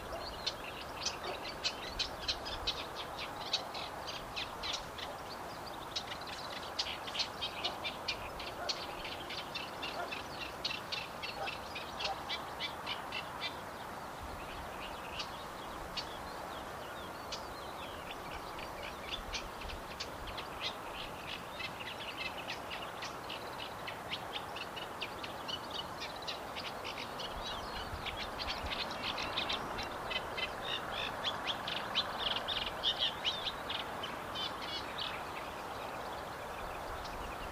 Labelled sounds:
African Reed Warbler (Acrocephalus baeticatus)
- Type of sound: song